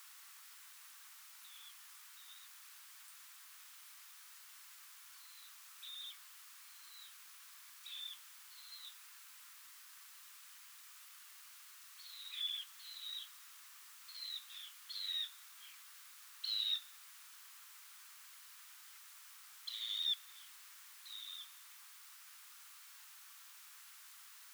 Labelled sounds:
Dunlin (Calidris alpina)
- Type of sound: nocturnal flight call
- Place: Kerlouan, France
- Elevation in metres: 10
- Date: 2023-04-21 00:30